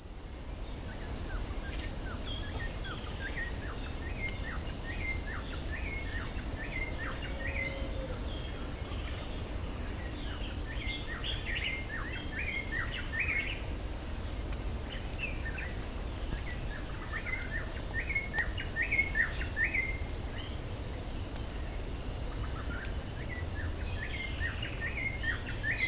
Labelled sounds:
White-browed Robin-Chat (Cossypha heuglini)
- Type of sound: song
- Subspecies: heuglini
- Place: Botanical Gardens Entebbe, Wakisso District, Uganda
- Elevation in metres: 1100
- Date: 2013-06-09 08:15